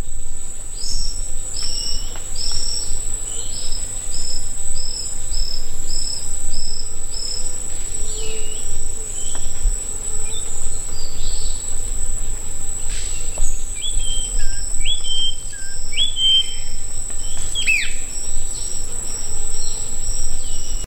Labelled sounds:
Stripe-throated Wren (Cantorchilus leucopogon)
- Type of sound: song